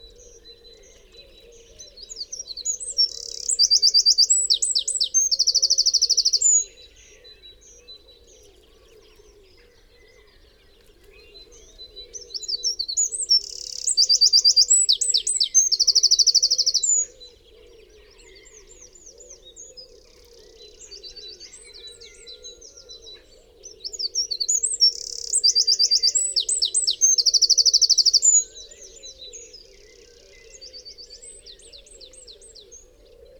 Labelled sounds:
Eurasian Wren (Troglodytes troglodytes)
- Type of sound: song
- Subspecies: troglodytes
- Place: Great Britain (near Helperthorpe), North Yorkshire, England, United Kingdom
- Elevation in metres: 80
- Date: 2019-03-25 06:00